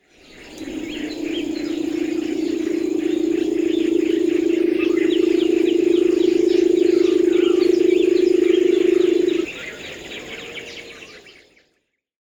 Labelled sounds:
Barred Buttonquail (Turnix suscitator)
- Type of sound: call
- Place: Yala National Park, Buttuwa, Southern Province., Sri Lanka
- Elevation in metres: 10
- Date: 2014-05-27 08:00